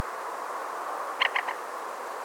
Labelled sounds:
Common Moorhen (Gallinula chloropus)
- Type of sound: flight call
- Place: Maarn, Utrechtse Heuvelrug, Utrecht, Netherlands
- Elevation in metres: 10
- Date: 2018-10-28 01:30